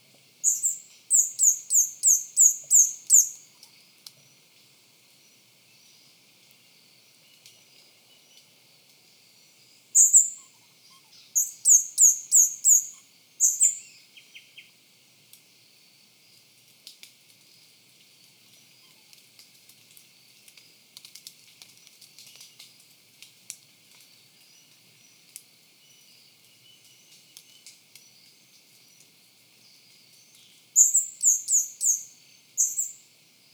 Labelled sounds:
White-chinned Sapphire (Chlorestes cyanus)
- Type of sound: song